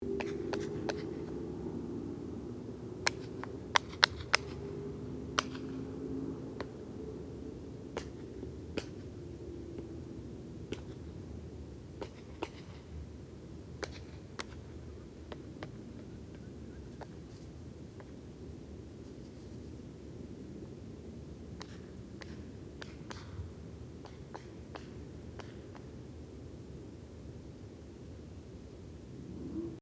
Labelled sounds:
European Nightjar (Caprimulgus europaeus)
- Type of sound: wing flapping (non vocal)
- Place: Bankje SC90 - Bench (near Schoorl), Bergen, Noord-Holland, Netherlands
- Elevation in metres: 10
- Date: 2020-07-20 22:45